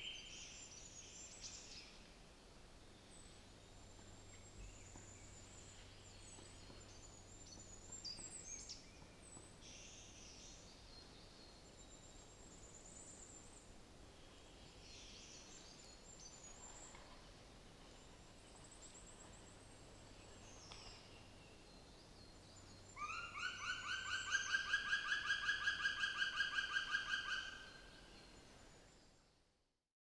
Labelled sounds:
Black Woodpecker (Dryocopus martius)